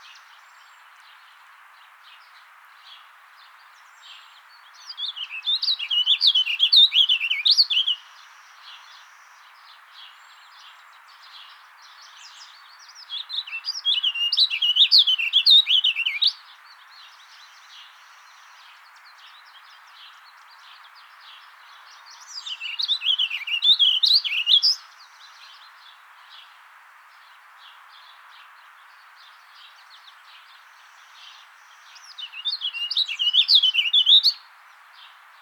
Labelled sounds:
Warbling Vireo (Vireo gilvus)
- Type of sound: song